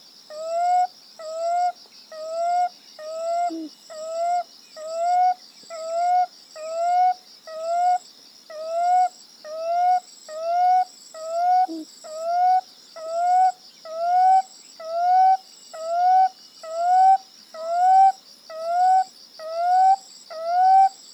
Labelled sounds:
Red-chested Flufftail (Sarothrura rufa)
- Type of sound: call